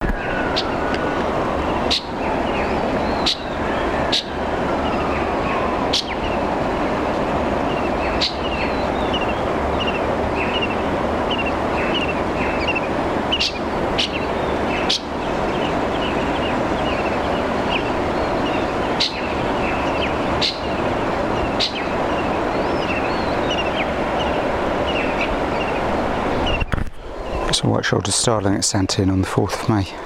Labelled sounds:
White-shouldered Starling (Sturnia sinensis)
- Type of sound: call
- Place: San Tin, Yuen Long District, Hong Kong, China
- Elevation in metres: 0
- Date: 2017-05-04 09:00